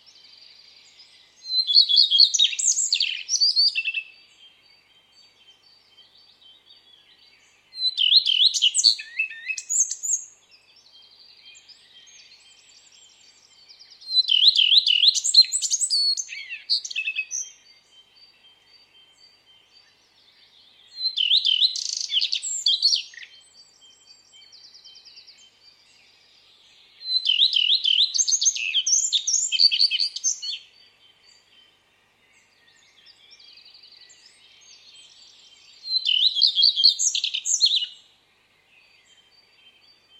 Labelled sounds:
Common Redstart (Phoenicurus phoenicurus)